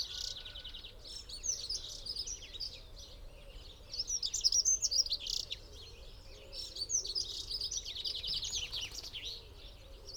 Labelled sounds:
Dunnock (Prunella modularis)
- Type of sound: song